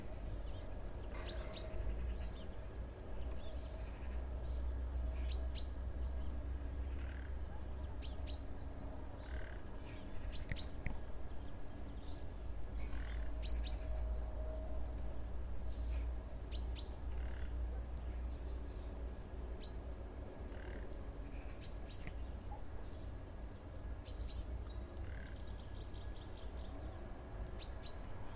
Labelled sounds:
Common Chaffinch (Fringilla coelebs)
- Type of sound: call
- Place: Alt Camp (near El Pla de Santa Maria), Tarragona, Catalunya, Spain
- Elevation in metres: 320
- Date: 2020-09-02 08:30